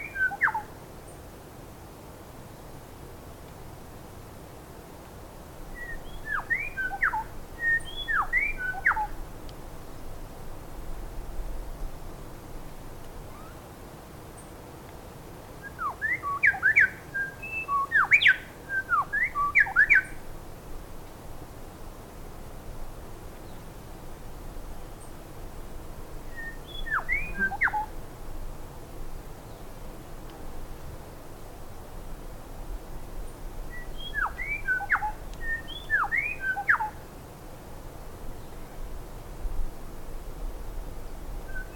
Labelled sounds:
Whiskered Wren (Pheugopedius mystacalis)